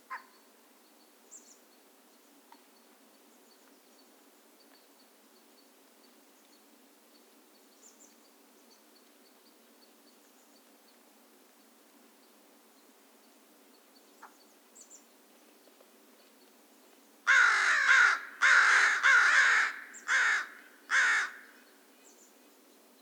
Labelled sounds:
American Crow (Corvus brachyrhynchos)
- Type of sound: call